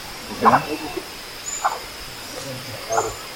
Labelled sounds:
Blue-bearded Bee-eater (Nyctyornis athertoni)
- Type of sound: call
- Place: Tmat Boey, Preah Vihear Province, Cambodia
- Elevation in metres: 70
- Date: 2015-02-09 10:30